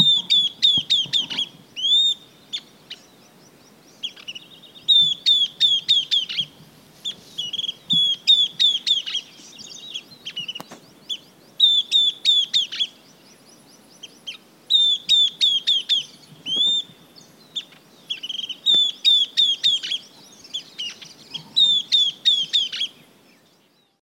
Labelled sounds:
Southern Beardless Tyrannulet (Camptostoma obsoletum)
- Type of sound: song